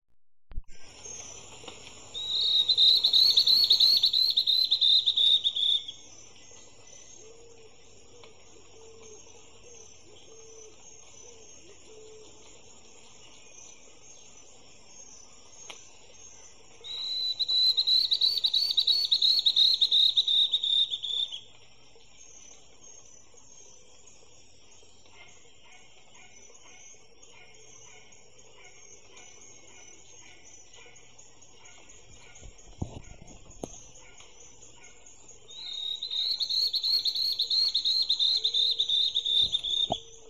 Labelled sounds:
Spotted Antbird (Hylophylax naevioides)
- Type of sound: Song
- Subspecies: naevioides
- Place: Pipeline road - begin, Panama
- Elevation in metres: 50
- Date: 2011-02-27 08:00
- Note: Natural vocalization, bird seen